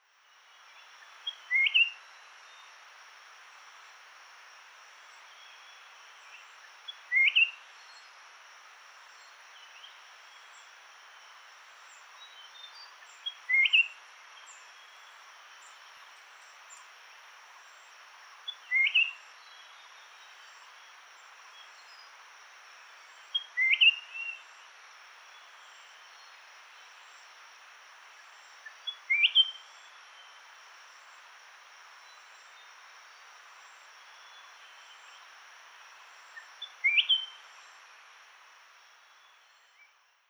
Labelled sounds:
Black-crested Bulbul (Rubigula flaviventris)
- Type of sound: song
- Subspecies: vantynei
- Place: Nam Kat Yorla Pa (waterfall road), Oudomxay, Laos
- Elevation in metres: 800
- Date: 2020-06-14 07:15
- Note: Ssp. assumed based on range description in BOW